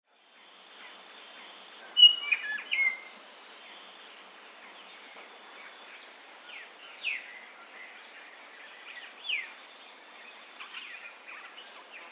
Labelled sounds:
Waller's Starling (Onychognathus walleri)
- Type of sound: call, song
- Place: Mubwindi trail, Ruhija, Bwindi Impenetrable Forest, Uganda
- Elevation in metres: 2200
- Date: 2015-02-27 10:52
- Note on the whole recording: Habitat: primary montane forest, swamp